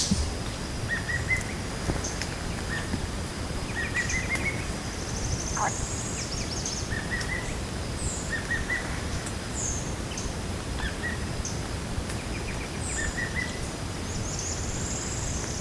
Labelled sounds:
Plain Antvireo (Dysithamnus mentalis)